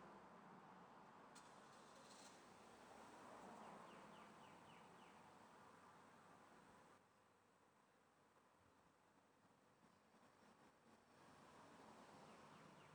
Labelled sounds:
Common Myna (Acridotheres tristis)
- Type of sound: song